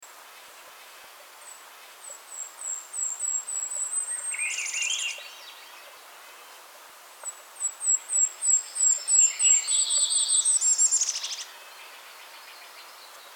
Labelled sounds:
Golden-crowned Kinglet (Regulus satrapa)
- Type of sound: song
- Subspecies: olivaceus
- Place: Keenes Horse Camp/ Muddy Meadows Area, Skamania County, Washington, United States
- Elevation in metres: 1300
- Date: 2015-06-17 09:11